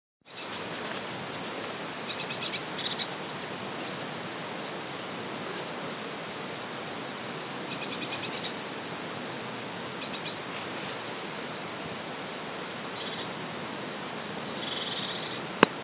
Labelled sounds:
Great Tit (Parus major)
- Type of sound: call
- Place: Spree-Neiße (near Tschernitz), Brandenburg, Germany
- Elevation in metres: 130
- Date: 2014-01-04 12:30